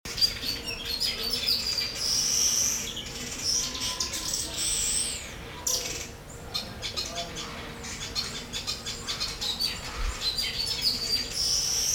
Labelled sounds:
Village Weaver (Ploceus cucullatus)
- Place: Sukuta, Kombo North/St Marie, Brikama, Gambia
- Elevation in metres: 20
- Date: 2022-05-09 14:48
- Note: Recorded using the ChirpOMatic app